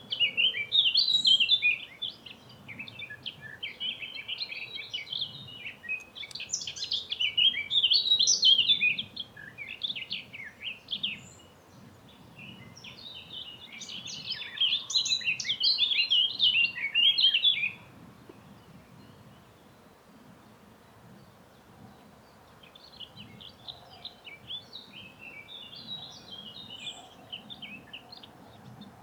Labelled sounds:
Eurasian Blackcap (Sylvia atricapilla)